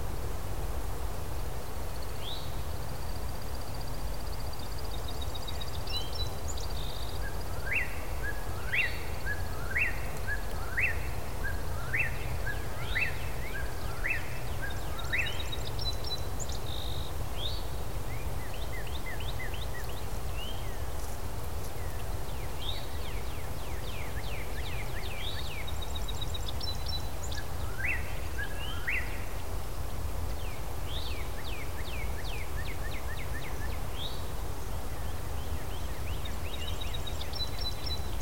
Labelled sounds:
Eastern Whip-poor-will (Antrostomus vociferus)
- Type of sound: song